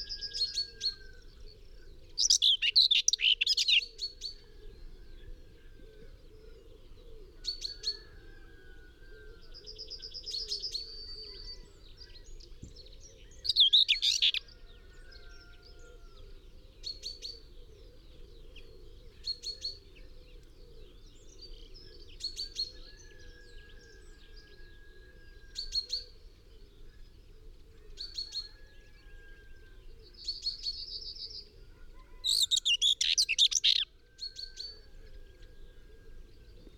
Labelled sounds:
Common Whitethroat (Curruca communis)
- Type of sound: song